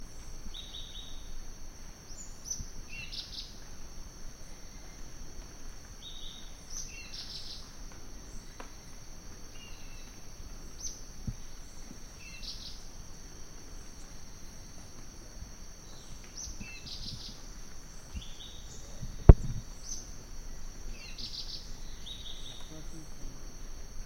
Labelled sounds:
Orange-bellied Euphonia (Euphonia xanthogaster)
- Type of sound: song
- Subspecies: brevirostris
- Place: Ridge south of Miazi, Nangaritza, Zamora-Chinchipe, Ecuador
- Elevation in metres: 1100
- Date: 2020-01-31 16:46